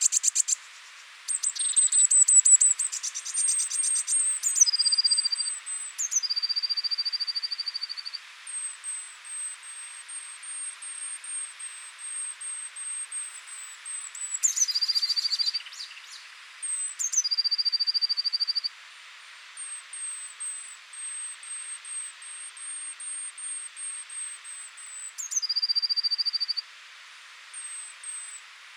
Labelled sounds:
Eurasian Blue Tit (Cyanistes caeruleus)